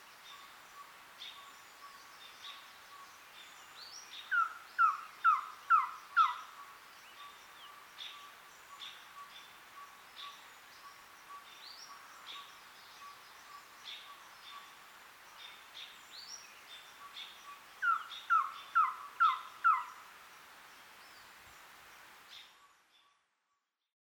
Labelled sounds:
Mountain Trogon (Trogon mexicanus)
- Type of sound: song